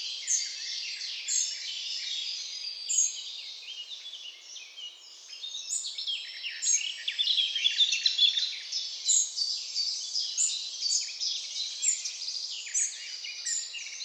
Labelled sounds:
Spotted Flycatcher (Muscicapa striata)
- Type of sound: song